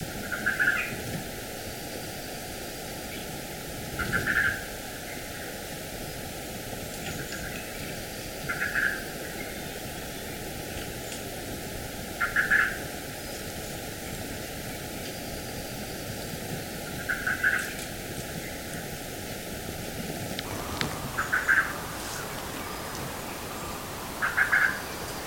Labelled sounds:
Little Greenbul (Eurillas virens)
- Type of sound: song
- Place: Suni camp, Chita Forest, southern Udzungwa Scarp, Tanzania
- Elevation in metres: 1502
- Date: 2019-07-19 17:59